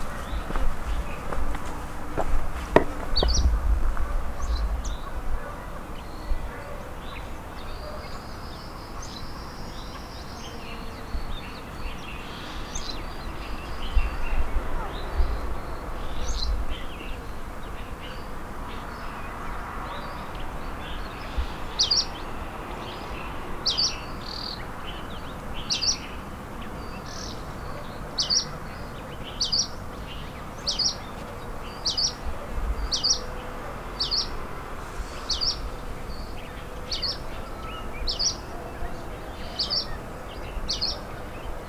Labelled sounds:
Hume's Leaf Warbler (Phylloscopus humei)
- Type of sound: call